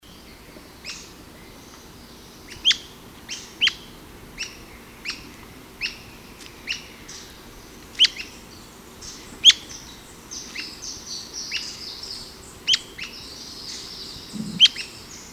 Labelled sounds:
Ferruginous Antbird (Drymophila ferruginea)
- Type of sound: call
- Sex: female, male
- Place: Boa Nova, BA - wet forest, Brazil
- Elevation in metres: 700
- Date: 1999-05-12 09:27
- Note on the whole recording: Humid forest - Call A in our DVD-ROM Birds of Brazil